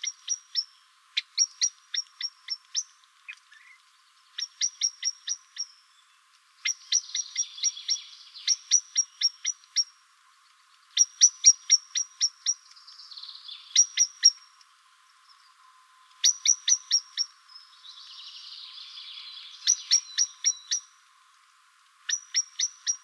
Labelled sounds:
Common Blackbird (Turdus merula)
- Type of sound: alarm call